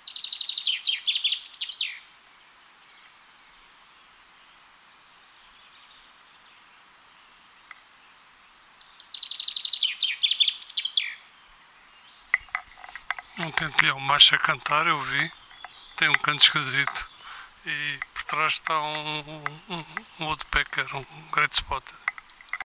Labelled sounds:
Common Chaffinch (Fringilla coelebs)
- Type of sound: song